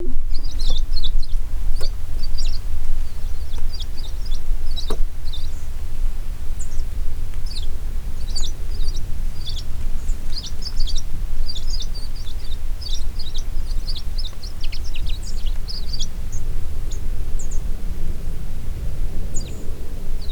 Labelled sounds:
American Tree Sparrow (Spizelloides arborea)
- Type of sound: call
- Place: Hiawatha National Forest (near Rapid River), Delta, Michigan, United States
- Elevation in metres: 190
- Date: 2021-10-29 10:00
- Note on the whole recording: Tee-Yup calls and other musical chirps made by small flock of probably migratory birds. This recording was made a few minutes after the previous recording of the same species. No raven on this recording, but a jet flying overhead is audible, again of much lower pitch than the birds'calls. Temp. in high 40s, very overcast (had been raining lightly shortly before this recording was made). Birds were in scrubby small trees/shrubs near sides of dirt road and this recording was done from inside the car with the engine turned off. Behind the trees they were perched in were acres of open grassland bordered by a mixed forest of deciduous and conifer trees